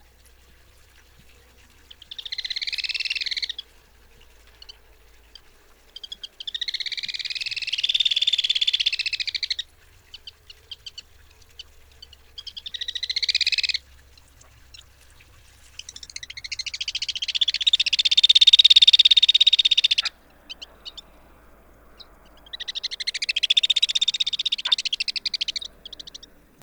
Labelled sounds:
Buff-breasted Earthcreeper (Upucerthia validirostris)
- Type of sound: song